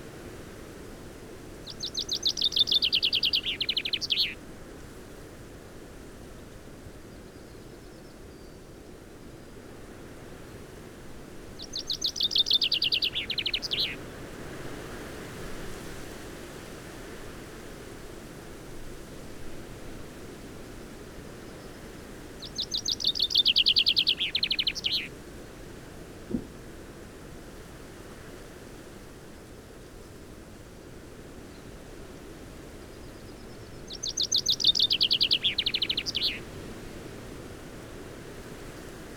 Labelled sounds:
Common Chaffinch (Fringilla coelebs)
- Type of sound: song